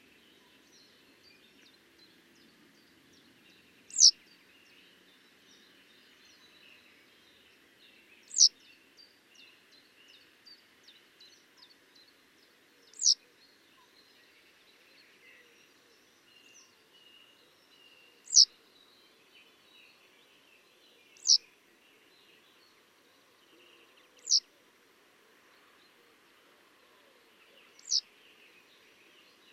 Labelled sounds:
Western Yellow Wagtail (Motacilla flava)
- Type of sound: song?